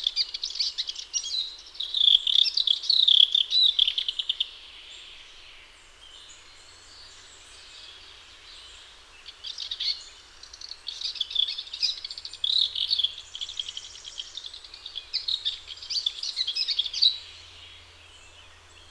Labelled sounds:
Garden Warbler (Sylvia borin)
- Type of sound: song